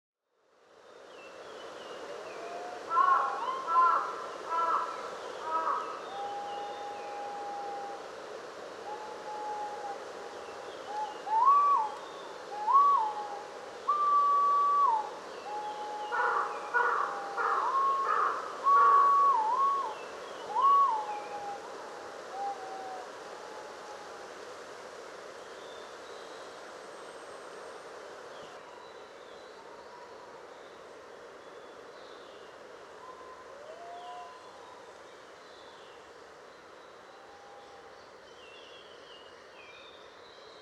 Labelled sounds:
White-bellied Green Pigeon (Treron sieboldii)
- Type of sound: song
- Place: Mi-ike, Miyazaki Prefecture, Japan
- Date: 2015-05-24 5:30